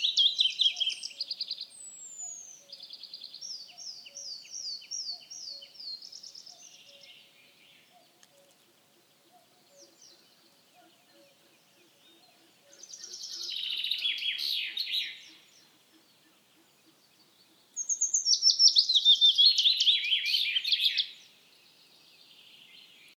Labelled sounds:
Willow Warbler (Phylloscopus trochilus)
- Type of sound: song